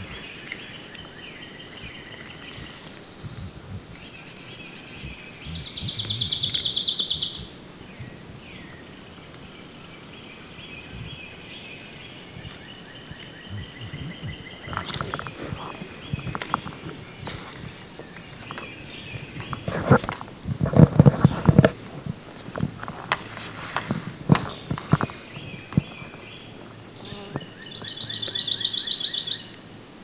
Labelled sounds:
Pine Warbler (Setophaga pinus)
- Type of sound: song